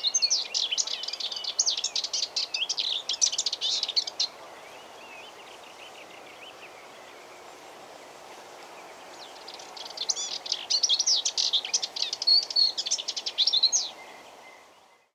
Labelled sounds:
Eastern Subalpine Warbler (Curruca cantillans)